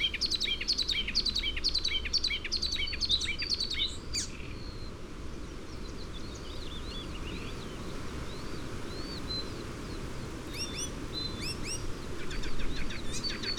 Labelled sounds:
Icterine Warbler (Hippolais icterina)
- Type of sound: song